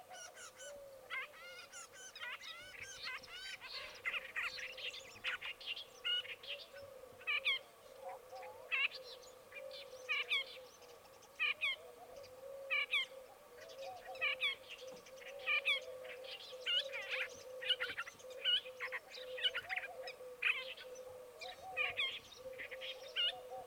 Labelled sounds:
Basra Reed Warbler (Acrocephalus griseldis)
- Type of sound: song